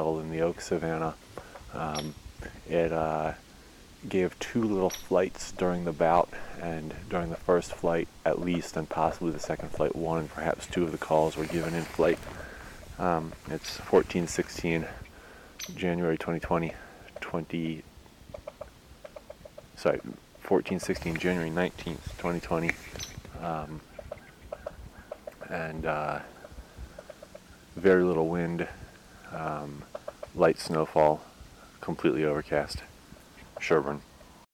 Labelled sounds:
Hairy Woodpecker (Leuconotopicus villosus)
- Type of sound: call